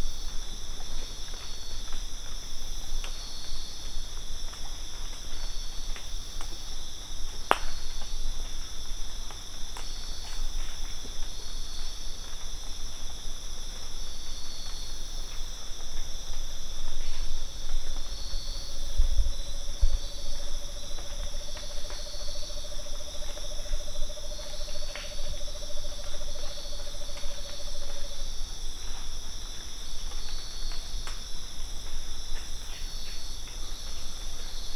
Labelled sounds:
Middle American Screech Owl (Megascops guatemalae)
- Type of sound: song